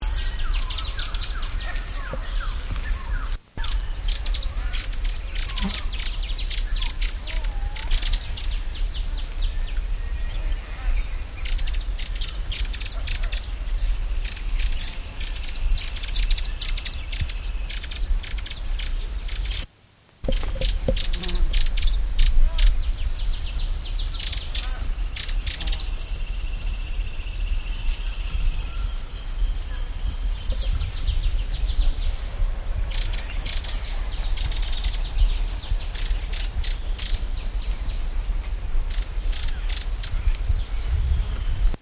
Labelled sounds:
Emperor Fairywren (Malurus cyanocephalus)
- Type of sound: call
- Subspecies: bonapartii
- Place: Amamapare, Freeport, Papua, Indonesia
- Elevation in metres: 10
- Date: 1997-02-12 10:48